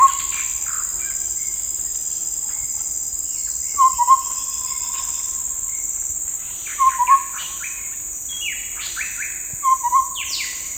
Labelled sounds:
Chestnut-rumped Babbler (Stachyris maculata)
- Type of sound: alarm call, call, drumming, song
- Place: Klias Forest Reserve, Beaufort, Sabah, Malaysia
- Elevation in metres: 30
- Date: 2018-07-22 09:13
- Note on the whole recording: And others such as Greater Racket-tailed Drongo, Fluffy-backed Tit-Babbler etc